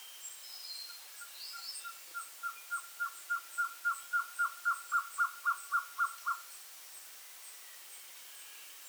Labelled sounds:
Green-backed Trogon (Trogon viridis)
- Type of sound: song
- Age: adult
- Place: Chalalán Lodge, Parque Nacional Madidi, La Paz, Bolivia
- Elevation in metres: 360
- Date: 2023-10-30 06:08
- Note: pair in the canopy, seen as yellow-bellied trogon sp